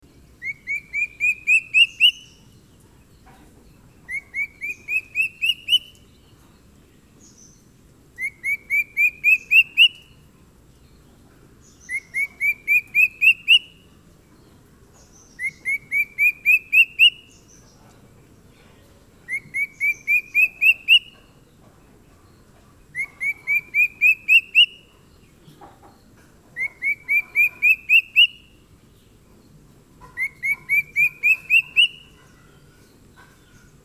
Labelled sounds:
Fork-tailed Drongo-Cuckoo (Surniculus dicruroides)
- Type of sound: call, song
- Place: Aldona, North Goa, Goa, India
- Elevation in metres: 07
- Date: 2013-07-14 13:35